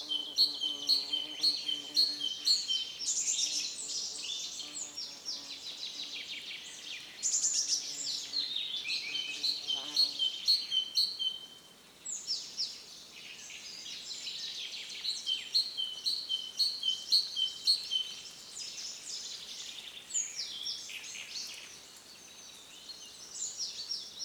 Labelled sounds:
Great Tit (Parus major)
- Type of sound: song